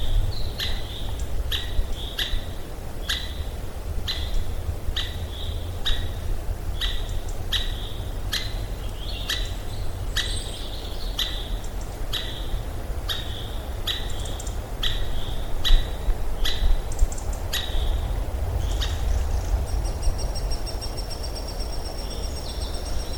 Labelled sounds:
Eurasian Three-toed Woodpecker (Picoides tridactylus)
- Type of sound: call